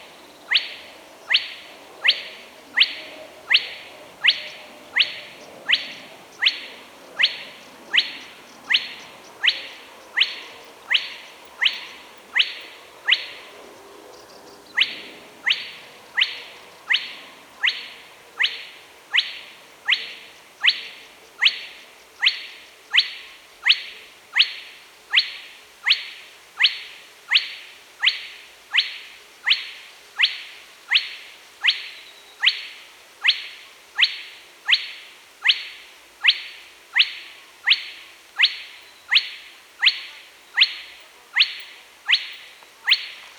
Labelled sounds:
Spotted Crake (Porzana porzana)
- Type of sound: song